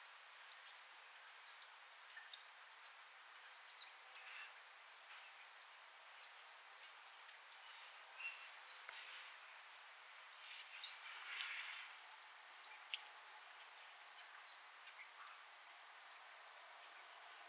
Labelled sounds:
Yellow-streaked Warbler (Phylloscopus armandii)
- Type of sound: call
- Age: adult
- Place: Hong Kong, Southern District, Hong Kong Island, China
- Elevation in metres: 240
- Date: 2017-12-17 16:00
- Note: Sound enhanced and noise removed